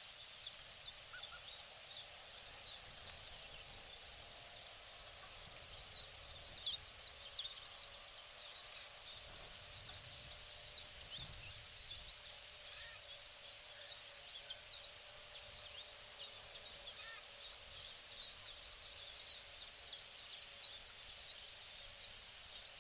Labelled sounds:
Common Chiffchaff (Phylloscopus collybita)